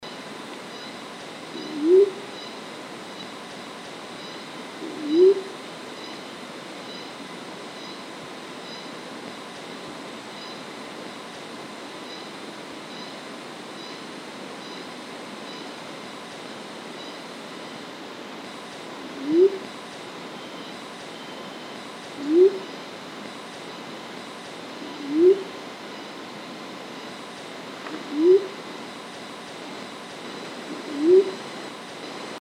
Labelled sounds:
Red-eared Fruit Dove (Ptilinopus fischeri)
- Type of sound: song
- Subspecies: centralis
- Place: Wolo, Kolaka Regency, South East Sulawesi, Indonesia
- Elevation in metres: 2100
- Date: 2018-09-19 12:07